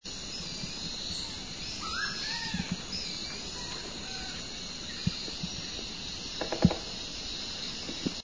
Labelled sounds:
Scaly-breasted Woodpecker (Celeus grammicus)
- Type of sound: song
- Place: Siete Julio, near Riberalta, Bolivia
- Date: 2000-10-09